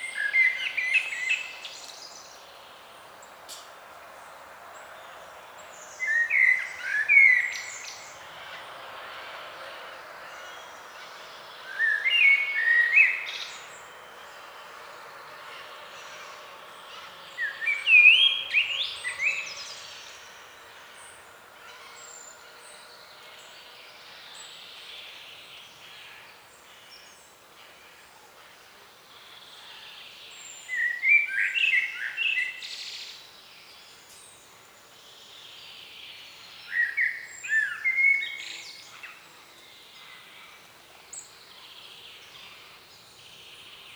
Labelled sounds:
Common Blackbird (Turdus merula)
- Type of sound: song